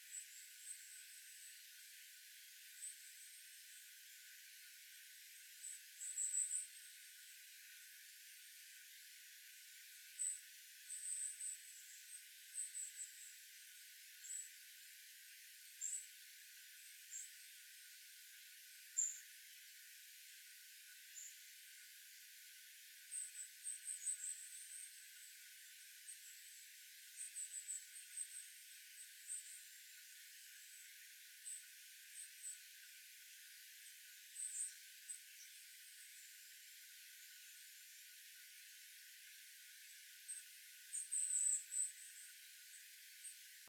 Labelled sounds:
Long-tailed Tit (Aegithalos caudatus)
- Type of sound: call